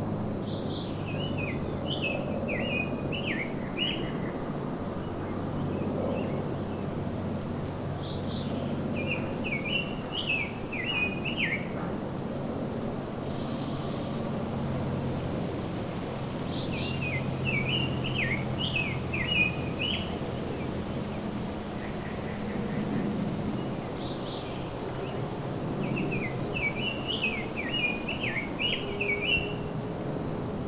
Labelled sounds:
Black-headed Grosbeak (Pheucticus melanocephalus)
- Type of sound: song